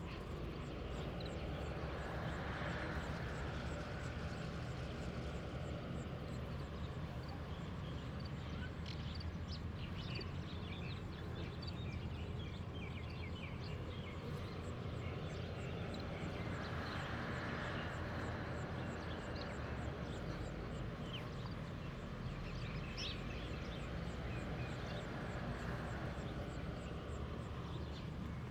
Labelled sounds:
Pale Crag Martin (Ptyonoprogne obsoleta)
- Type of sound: flight call